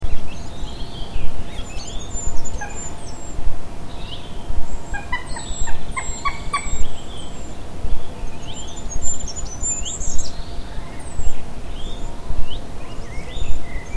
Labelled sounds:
Northern Goshawk (Accipiter gentilis)
- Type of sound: call
- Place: Tromsø, Norway
- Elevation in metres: 150
- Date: 2008-05-13 06:00
- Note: Male in Spruce forest